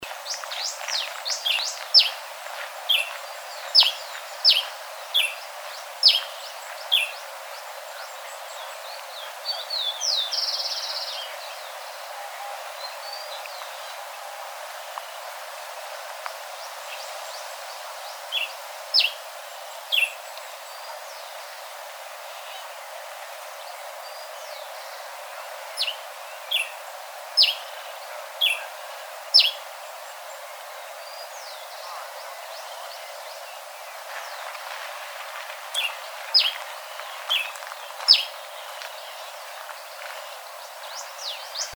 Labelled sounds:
White-lined Tanager (Tachyphonus rufus)
- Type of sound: song
- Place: Reserva Ecológica Costanera Sur, Buenos Aires, Argentina
- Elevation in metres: 0
- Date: 2016-11-05 12:00